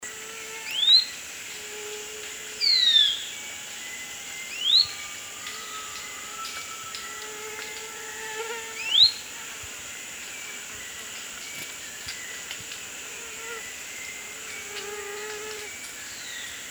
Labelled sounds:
Wire-tailed Manakin (Pipra filicauda)
- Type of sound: song
- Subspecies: filicauda
- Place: Varador do Novo Destino, Parque Nacional do Viruá, Caracaraí, Roraima, Brazil
- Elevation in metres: 50
- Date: 2012-09-24 16:00
- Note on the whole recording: Vários indivíduos em lek